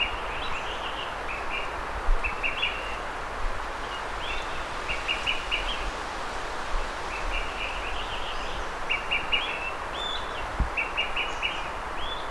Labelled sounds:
Olive-sided Flycatcher (Contopus cooperi)